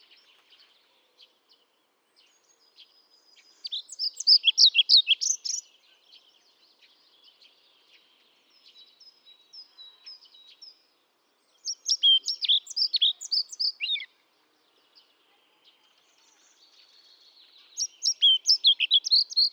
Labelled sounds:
European Pied Flycatcher (Ficedula hypoleuca)
- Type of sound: song